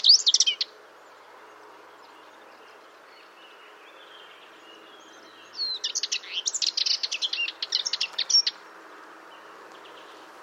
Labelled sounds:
Eastern Subalpine Warbler (Curruca cantillans)
- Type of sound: song